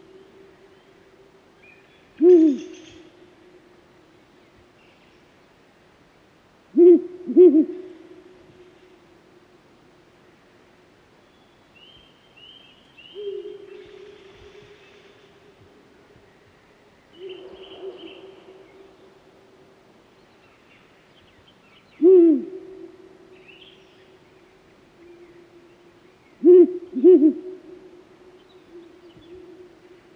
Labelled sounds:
Ural Owl (Strix uralensis)